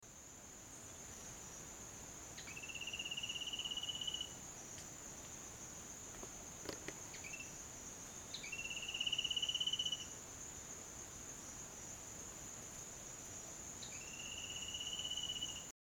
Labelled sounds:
Trilling Gnatwren (Ramphocaenus melanurus)
- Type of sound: song
- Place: Omar Torrijos N.P., El Cope, Cocle province, Panama
- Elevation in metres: 900
- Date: 2012-09-28
- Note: bird calling close to his nesting place